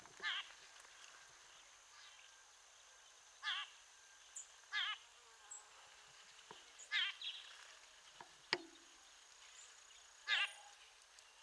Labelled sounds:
Black-vented Oriole (Icterus wagleri)
- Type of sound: call, song
- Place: Santiago Etla, San Pablo Etla, Oaxaca, Mexico
- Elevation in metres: 1700
- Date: 2021-03-16 08:30